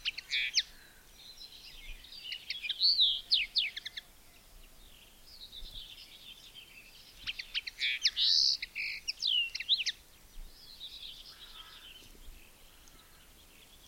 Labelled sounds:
Common Linnet (Linaria cannabina)
- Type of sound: song